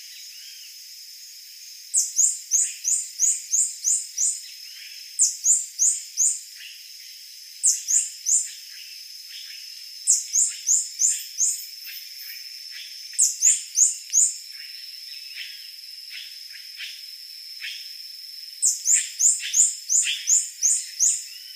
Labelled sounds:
White-chinned Sapphire (Chlorestes cyanus)
- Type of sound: song
- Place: Reserva Ecológica de Guapi Açu (REGUA), RJ, Brazil
- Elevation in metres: 30
- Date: 2015-10-04 08:30